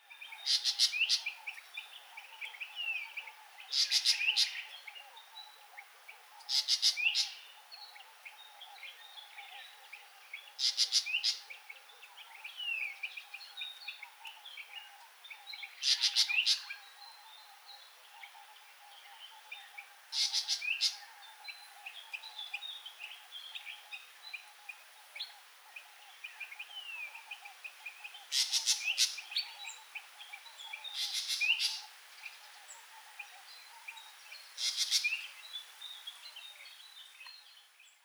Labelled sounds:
Western Square-tailed Drongo (Dicrurus occidentalis)
- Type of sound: call, song
- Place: Tionck Essil, Bignona, Casamance, Senegal
- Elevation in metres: 20
- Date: 2019-01-18 08:30